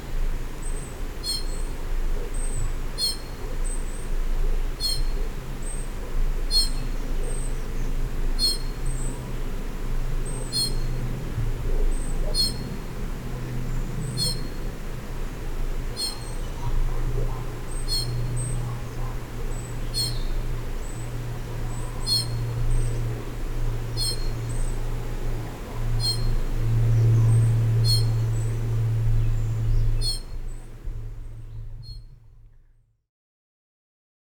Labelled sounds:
Brown-backed Solitaire (Myadestes occidentalis)